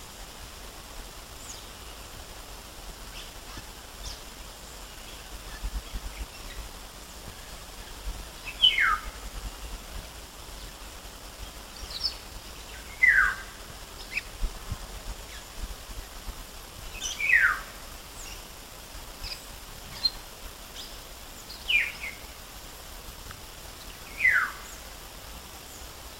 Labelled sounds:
Eurasian Golden Oriole (Oriolus oriolus)